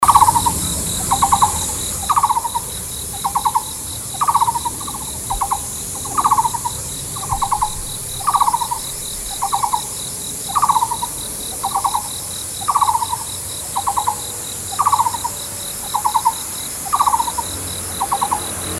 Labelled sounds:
Taiwan Barbet (Psilopogon nuchalis)
- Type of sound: Song
- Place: ShenKeng, Taipei County, Taiwan
- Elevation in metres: 50
- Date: 2008-06-19 6:45
- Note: N25°0’44.23 E121°37’20.90 Former M. oorti nuchalis